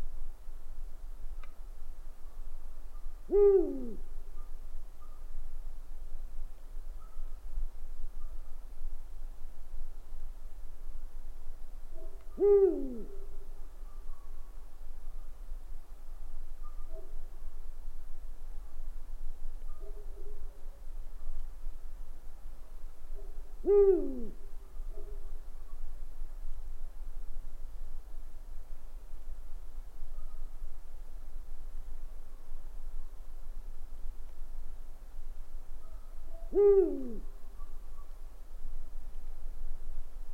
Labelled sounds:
Eurasian Eagle-Owl (Bubo bubo)
- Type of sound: song